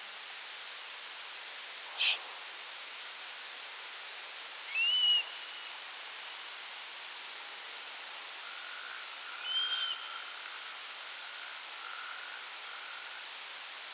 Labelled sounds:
Eurasian Stone-curlew (Burhinus oedicnemus)